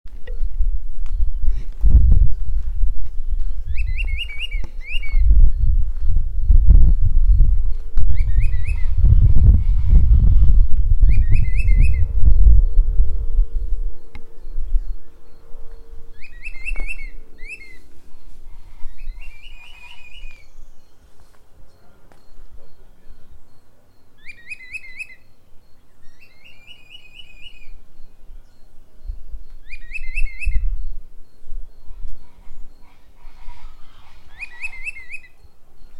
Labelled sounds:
Bright-rumped Attila (Attila spadiceus)
- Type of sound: song
- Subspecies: parambae
- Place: El 18, Valle del Cauca, Colombia
- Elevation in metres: 2000
- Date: 2017-02-18 06:30